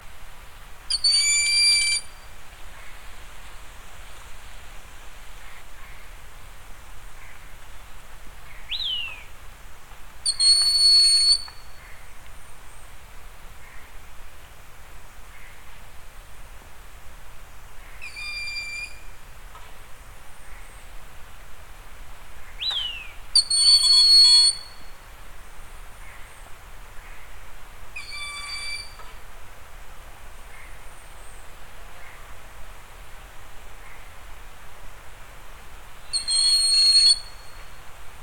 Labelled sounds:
Broad-winged Hawk (Buteo platypterus)
- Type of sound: call
- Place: Yacambu NP, Lara, Venezuela
- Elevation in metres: 1300
- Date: 1997-03-09 11:30
- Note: ID certainty 100%. (Archiv. tape 56 side A track 20 seq. A)